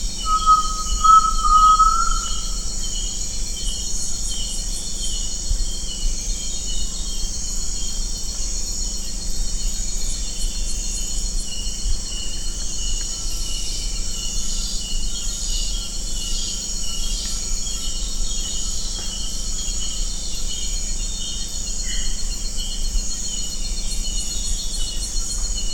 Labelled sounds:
Undulated Tinamou (Crypturellus undulatus)
- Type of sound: song